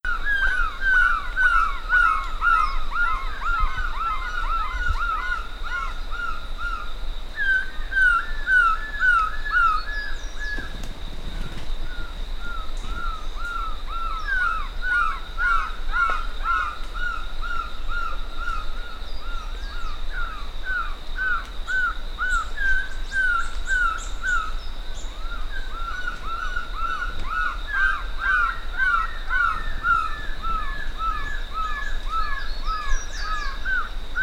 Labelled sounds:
Black-throated Trogon (Trogon rufus)
- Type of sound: song
- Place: Macarani, Bahia, Brazil
- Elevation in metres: 320
- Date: 2016-09-27 11:00